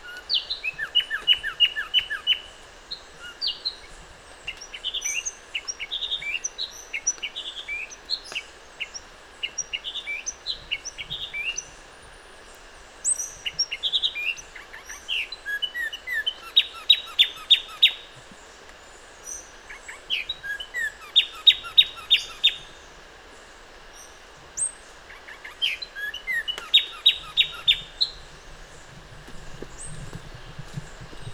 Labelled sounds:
Sepia-brown Wren (Cinnycerthia olivascens)